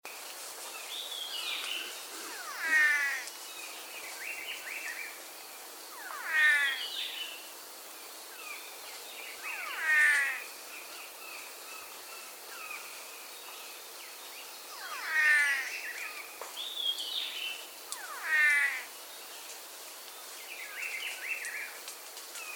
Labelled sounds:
Long-tailed Manakin (Chiroxiphia linearis)
- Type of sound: call, song
- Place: Monteverde, Costa Rica
- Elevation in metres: 1450
- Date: 2001-03-29 9:00
- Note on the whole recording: Calls and song from 5-6 males (at least one was a first-year with green plumage but red crown). From semi-humid forest edge. Perched between 1/2-3m up